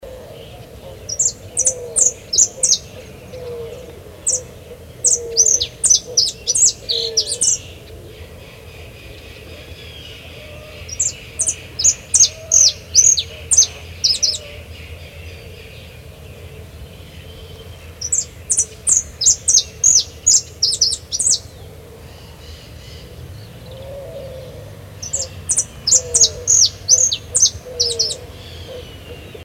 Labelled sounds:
Saffron Finch (Sicalis flaveola)
- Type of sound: song
- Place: Córdoba: Embalse, Argentina
- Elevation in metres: 537
- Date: 2015-02-03 07:00
- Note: Park with exotic trees (eucalyptus, conifers)